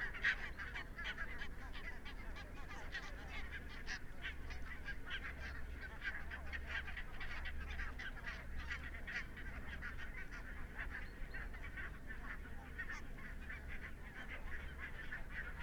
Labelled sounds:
Barnacle Goose (Branta leucopsis)